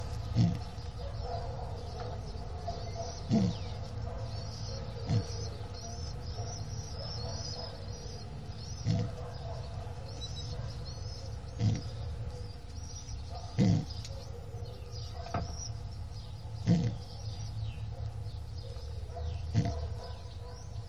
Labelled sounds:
Rock Dove (Columba livia)
- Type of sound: alarm call
- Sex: female
- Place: coria del río, sevilla, andalucía, Spain
- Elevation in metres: 10
- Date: 2015-07-21 11:30
- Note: A female Rock Pigeon in the nest with her chicks. She made those alarm calls either when I was near or when she saw an eagle flying high in the sky